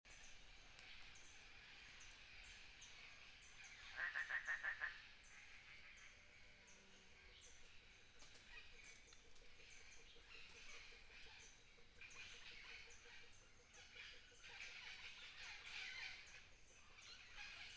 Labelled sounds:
Scaly-naped Amazon (Amazona mercenarius)
- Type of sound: call
- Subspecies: canipalliata
- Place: RNA El Dorado, Sierra de Santa Marta, Magdalena, Colombia
- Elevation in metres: 2000
- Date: 2016-04-03 17:00
- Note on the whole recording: Large flock feeding and flying high overhead